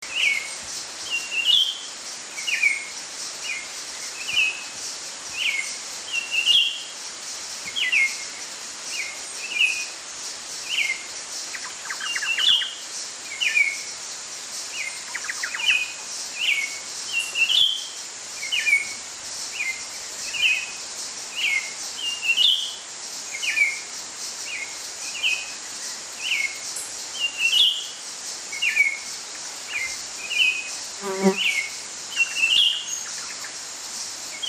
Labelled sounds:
Buff-throated Saltator (Saltator maximus)
- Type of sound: call
- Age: adult
- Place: Vale da Benção, Chapada dos Guimarães, Mato Grosso, Brazil
- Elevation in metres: 700
- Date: 2020-02-17 10:00